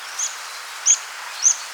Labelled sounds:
Water Pipit (Anthus spinoletta)
- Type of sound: flight call
- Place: Alter Flugplatz in Frankfurt-Bonames (near Frankfurt am Main), Darmstadt, Hessen, Germany
- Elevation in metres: 100
- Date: 2021-03-04 12:00